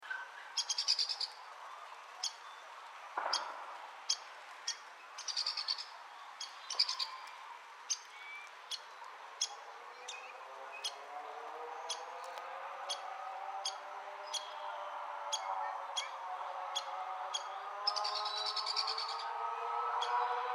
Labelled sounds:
Ladder-backed Woodpecker (Dryobates scalaris)
- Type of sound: call
- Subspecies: sinaloensis
- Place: Parque Ecologico Metropolitano, Tepic, Nayarit, Mexico
- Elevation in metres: 900
- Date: 2019-04-24 19:09
- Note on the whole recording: one bird in park, very upset at being chased repeatedly by a Gila Woodpecker, giving many rattles and pik notes